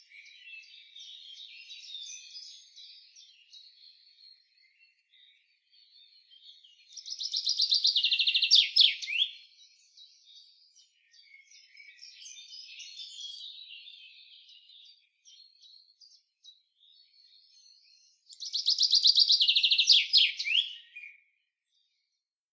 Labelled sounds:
Common Chaffinch (Fringilla coelebs)
- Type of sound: song